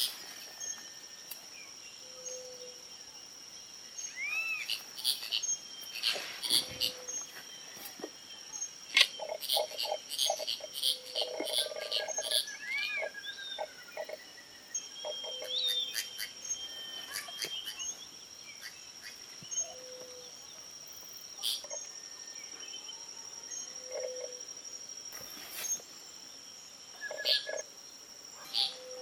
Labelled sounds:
Masked Tityra (Tityra semifasciata)
- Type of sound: song